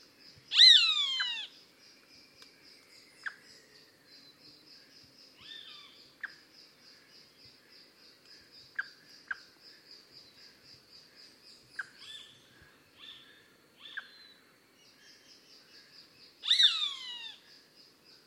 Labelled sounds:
Roadside Hawk (Rupornis magnirostris)
- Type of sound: call
- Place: Calakmul, Campeche, Mexico
- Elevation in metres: 240
- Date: 2016-08-17 14:30